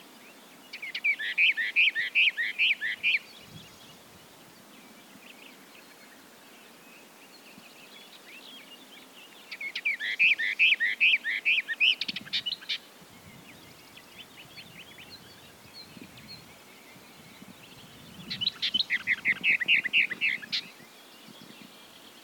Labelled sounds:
Western Orphean Warbler (Curruca hortensis)
- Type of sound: song
- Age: adult
- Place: Arrondissement de Grasse (near Courmes), Alpes-Maritimes, Provence-Alpes-Côte d'Azur, France
- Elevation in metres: 950
- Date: 2023-06-04 08:24